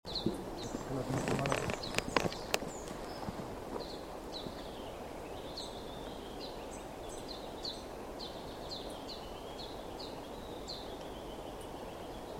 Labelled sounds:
Red-collared Myzomela (Myzomela rosenbergii)
- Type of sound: call
- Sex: male
- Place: 7 corners, near Tari Gap, Southern Highlands, Papua New Guinea
- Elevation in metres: 2700
- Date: 2014-04-22 11:30
- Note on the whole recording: I had not noted these rather sparrow-like chup calls before, given by several males feeding and fretting by flowers